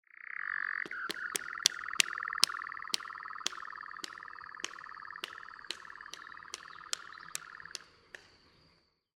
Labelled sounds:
European Nightjar (Caprimulgus europaeus)
- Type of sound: wings
- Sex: male
- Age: adult
- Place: Gmina Stary Brus (near Kołacze), włodawski, lubelskie, Poland
- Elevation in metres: 160
- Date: 2020-05-06 22:00